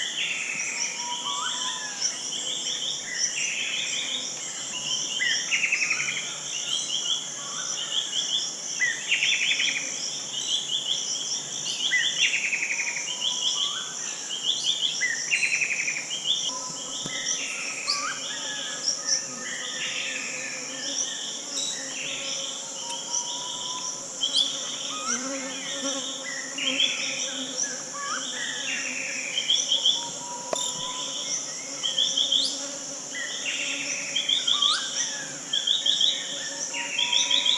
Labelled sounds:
Scaly-breasted Woodpecker (Celeus grammicus)